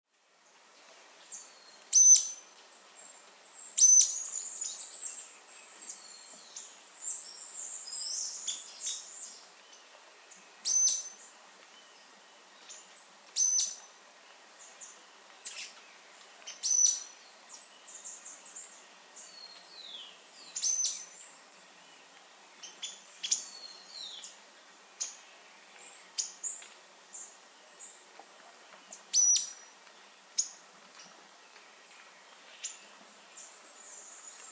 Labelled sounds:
Rufous-breasted Flycatcher (Leptopogon rufipectus)
- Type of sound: call
- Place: Reserva Rio Blanco, Aguas de Manizales, Manizales, Colombia
- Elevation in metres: 2200
- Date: 2017-02-04 07:13
- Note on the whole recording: Singing from the same perch at mid-level. Habitat: primary forest